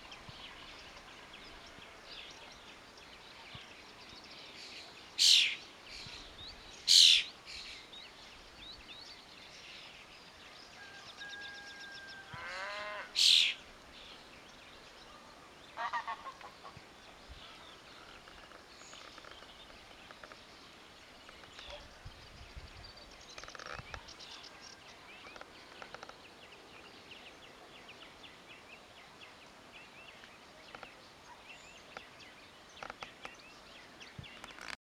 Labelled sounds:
Common Starling (Sturnus vulgaris)
- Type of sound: call